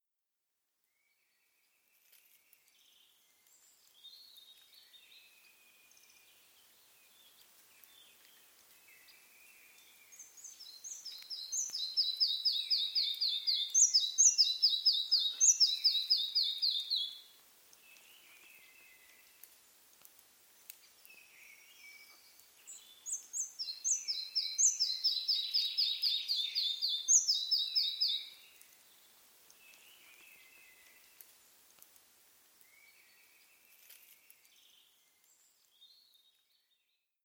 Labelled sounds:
Red-breasted Flycatcher (Ficedula parva)
- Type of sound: song
- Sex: male
- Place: Planken Wambuis, Netherlands
- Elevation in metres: 40
- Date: 2017-05-22 18:30